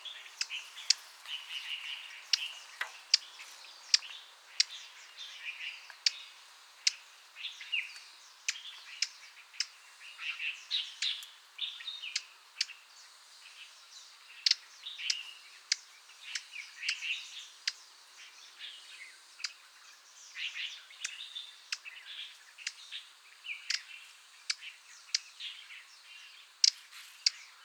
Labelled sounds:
Brown-flanked Bush Warbler (Horornis fortipes)
- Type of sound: call
- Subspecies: davidianus
- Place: Hong Kong, Sai Kung District, New Territories, China
- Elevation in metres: 10
- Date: 2013-03-15 14:00